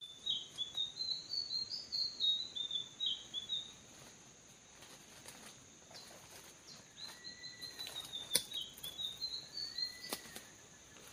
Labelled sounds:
Forest Robin (Stiphrornis erythrothorax)
- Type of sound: song
- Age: adult
- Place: Forest Robin Bridge, Minziro Forest Reserve, Tanzania
- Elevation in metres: 1200
- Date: 2023-05-25 11:32
- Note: Habitat:Rain forest